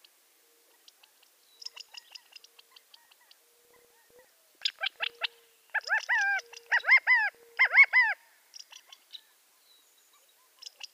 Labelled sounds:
California Quail (Callipepla californica)